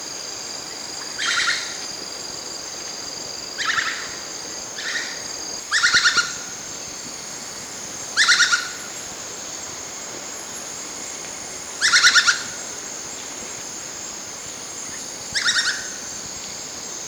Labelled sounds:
Great Slaty Woodpecker (Mulleripicus pulverulentus)
- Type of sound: call
- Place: Taman Negara NP (near Kuala Tahan), Pahang, Malaysia Pennisular, Malaysia
- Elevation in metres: 90
- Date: 1984-04-28 19:15
- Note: Two birds 20m up in tall, dead tree at forest edge along Tembeling River, behind Kuala Tahan